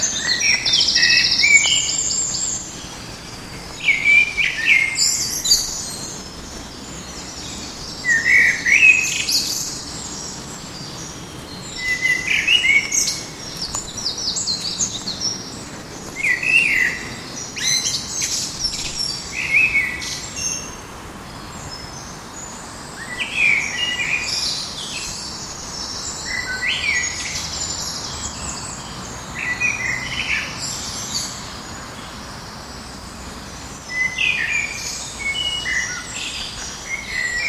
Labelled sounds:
Common Blackbird (Turdus merula)
- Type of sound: song
- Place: Woluwe-Saint-Lambert, Bruxelles, Belgium
- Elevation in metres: 40
- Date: 2015-06-14 07:59